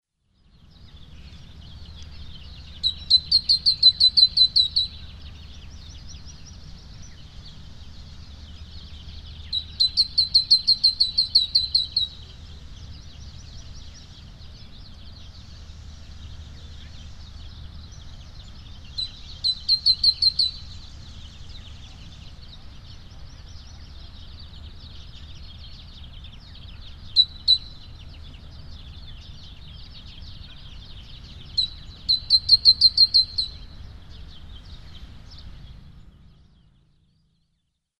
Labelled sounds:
Abert's Towhee (Melozone aberti)
- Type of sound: song
- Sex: male
- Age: adult
- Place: Himmel Park, Tucson, Pima County, Arizona, United States
- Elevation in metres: 750
- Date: 2020-04-10 07:40
- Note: Singing from the top of a mesquite tree in an urban park. Filtering applied to mitigate road noise. Recorded on iPhone 8 with Movo MA-200